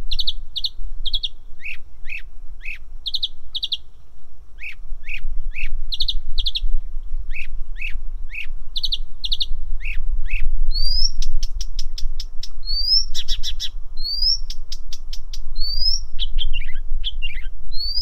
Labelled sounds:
Blyth's Reed Warbler (Acrocephalus dumetorum)